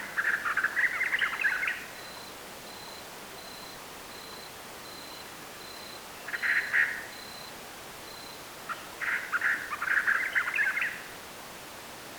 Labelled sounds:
Little Greenbul (Eurillas virens)